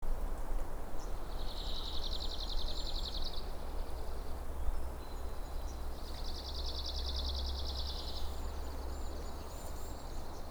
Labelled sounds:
Goldcrest (Regulus regulus)
- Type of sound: song
- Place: Noyabrsk, Gorod Noyabr'sk, Yamalo-Nenetskiy, Russian Federation
- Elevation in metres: 100
- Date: 2018-06-11 06:30